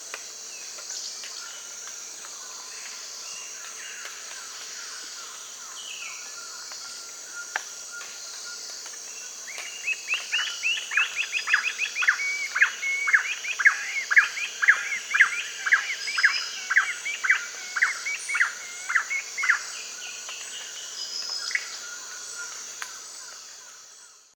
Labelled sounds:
Grey Antbird (Cercomacra cinerascens)
- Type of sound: female song